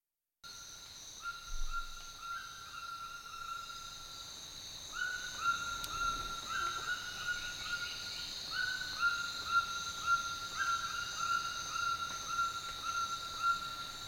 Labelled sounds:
White-throated Toucan (Ramphastos tucanus)
- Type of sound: song
- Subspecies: cuvieri
- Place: PNN Chiribiquete, Solano, Caquetá, Colombia
- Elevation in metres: 350
- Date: 1999-01-06